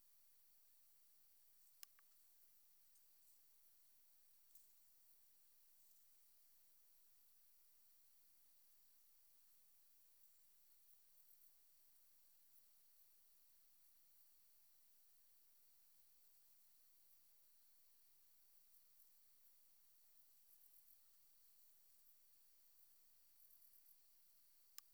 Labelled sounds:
Speckled Bush-cricket (Leptophyes punctatissima)
- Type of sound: calling song
- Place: Grand Est, Vosges, Épinal, Plombières-les-Bains, France
- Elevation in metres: 530
- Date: 2022-07-24